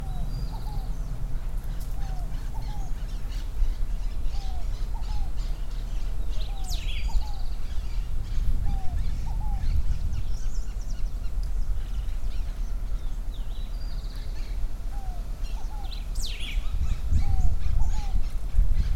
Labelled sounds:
Scaled Dove (Columbina squammata)
- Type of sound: song
- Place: General Obligado, Santa Fe, Argentina
- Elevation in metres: 50
- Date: 2022-01-11 13:30